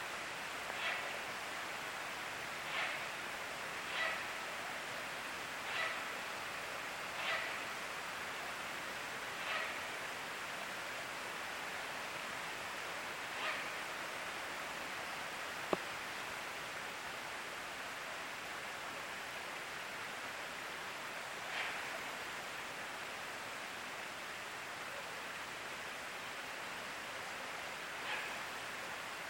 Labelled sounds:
Ural Owl (Strix uralensis)
- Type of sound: call
- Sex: female
- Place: Gmina Krempna (near Krempna), jasielski, Województwo podkarpackie, Poland
- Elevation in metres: 200
- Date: 2015-05-04 00:30